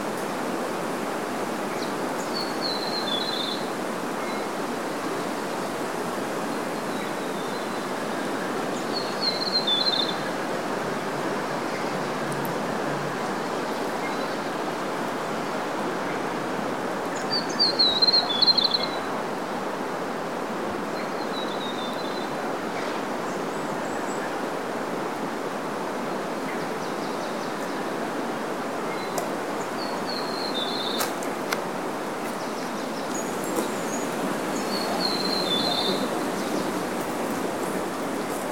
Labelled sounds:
Tomtit (Petroica macrocephala)
- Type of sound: song
- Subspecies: macrocephala
- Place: Fiordland National Park, Southland District, Southland, New Zealand
- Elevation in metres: 380
- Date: 2018-11-14 10:30